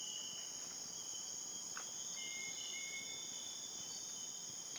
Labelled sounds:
Ringed Woodpecker (Celeus torquatus)
- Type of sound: song
- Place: Manacapuru, Amazonas, Brazil
- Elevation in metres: 40
- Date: 2019-08-13 07:00